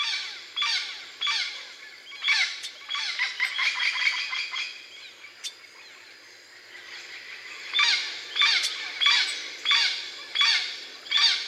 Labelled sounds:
Orange-winged Amazon (Amazona amazonica)